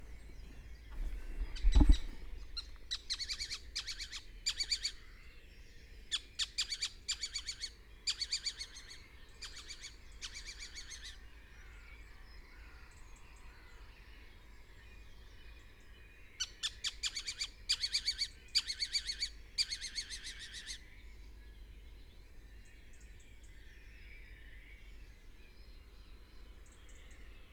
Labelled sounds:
Little Owl (Athene noctua)
- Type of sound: call
- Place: Ryedale District (near Helperthorpe), North Yorkshire, England, United Kingdom
- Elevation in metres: 70
- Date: 2017-04-05 05:49
- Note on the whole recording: Little owl call ... not filtered ... parabolic ... background noise